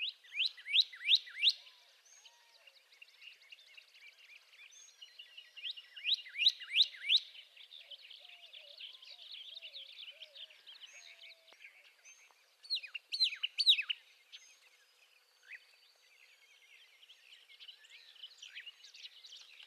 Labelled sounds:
Pyrrhuloxia (Cardinalis sinuatus)
- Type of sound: song